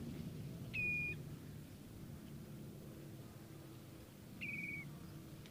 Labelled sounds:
Common Redshank (Tringa totanus)
- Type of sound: call
- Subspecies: totanus
- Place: Benschop, Oudewater, Utrecht, Netherlands
- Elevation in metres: 0
- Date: 2020-07-12 19:45